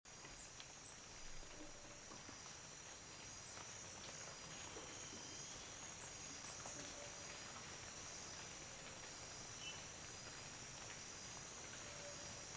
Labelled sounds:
Blue Dacnis (Dacnis cayana)